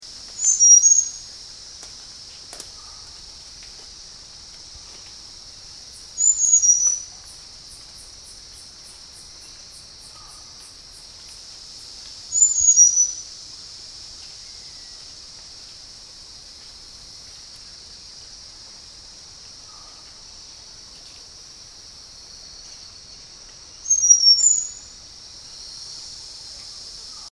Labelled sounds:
Rufous-chested Flycatcher (Ficedula dumetoria)
- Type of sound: song
- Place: Ulu Mudah, Kedah (nr Earth Lodge), Malaysia
- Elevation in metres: 120
- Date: 2017-08-27 11:39